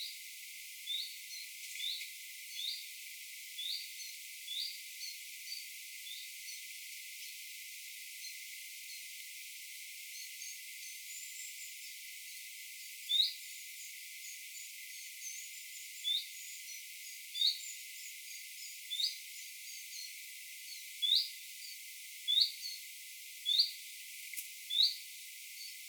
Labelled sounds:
Common Chiffchaff (Phylloscopus collybita)
- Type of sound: call